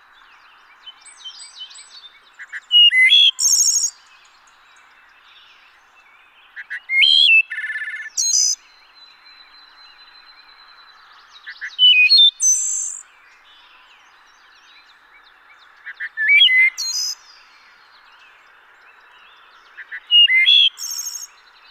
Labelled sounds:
Wood Thrush (Hylocichla mustelina)
- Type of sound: song